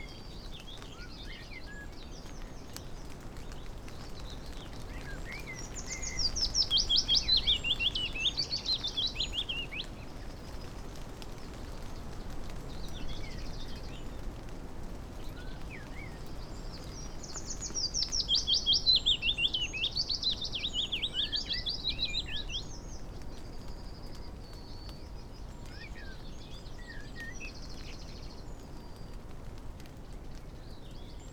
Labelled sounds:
Yellowhammer (Emberiza citrinella)
- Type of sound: song